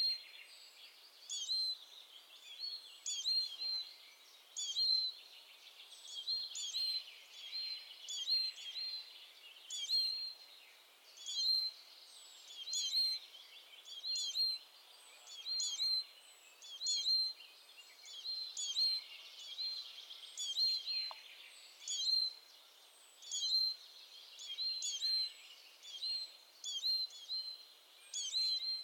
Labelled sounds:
Eurasian Siskin (Spinus spinus)
- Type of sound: call